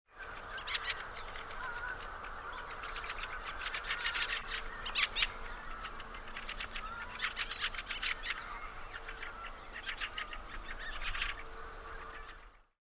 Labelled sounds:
Fieldfare (Turdus pilaris)
- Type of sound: in flight
- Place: Lakenheath, Suffolk 40 call, United Kingdom
- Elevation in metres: 50
- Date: 2013-04-03 06:20